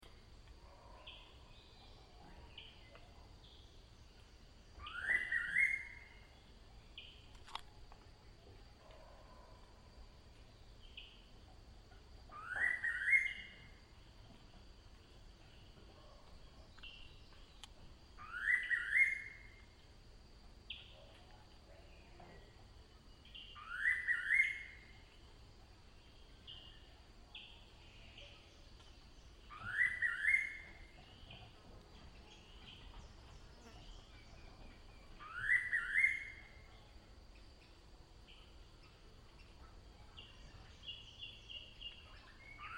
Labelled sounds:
Noisy Pitta (Pitta versicolor)
- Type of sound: call
- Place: Little Mulgrave, Cairns Regional, Queensland, Australia
- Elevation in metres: 100
- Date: 2017-09-28 07:35
- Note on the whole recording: Not modified significantly Rainforest edge, bird on ground